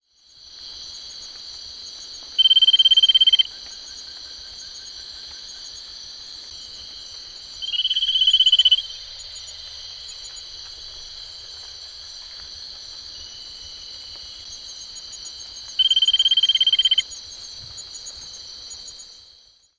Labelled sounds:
Rain Frog (Austrochaperina pluvialis)
- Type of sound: advertisement call
- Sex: male
- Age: adult
- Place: Julatten, Mareeba Shire, Queensland, Australia
- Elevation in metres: 440
- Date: 2015-01-02 01:15
- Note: I believe the quiet "chirps" may be some other sort of call from the same species